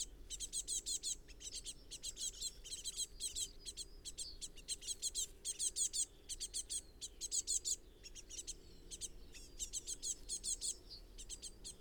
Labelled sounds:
Great Tit (Parus major)
- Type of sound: call